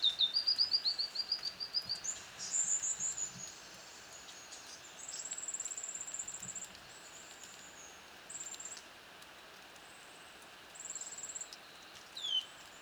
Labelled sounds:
Scrubtit (Acanthornis magna)
- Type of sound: call